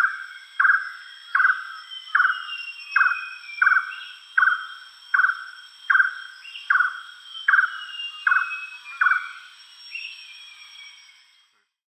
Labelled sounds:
Greater Racket-tailed Drongo (Dicrurus paradiseus)
- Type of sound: call